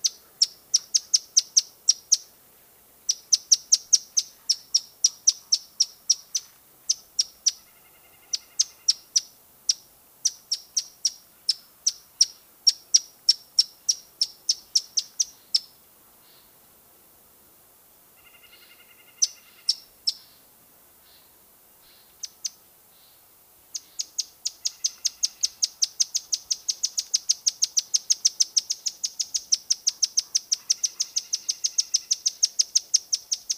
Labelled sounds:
Verdin (Auriparus flaviceps)
- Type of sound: call